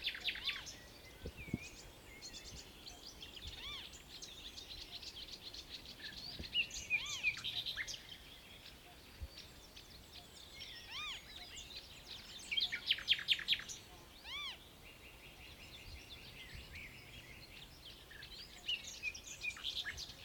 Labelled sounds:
Common Nightingale (Luscinia megarhynchos)
- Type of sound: song